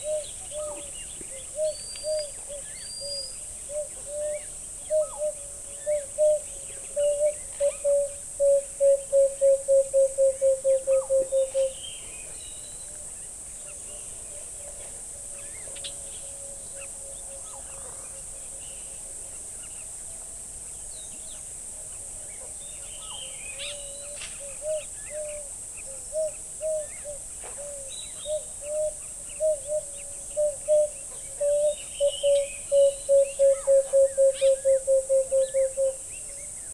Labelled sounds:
Emerald-spotted Wood Dove (Turtur chalcospilos)
- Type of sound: Call